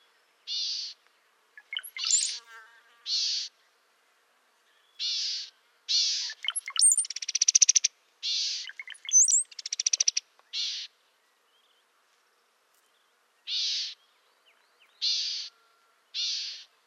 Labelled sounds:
Brown-headed Cowbird (Molothrus ater)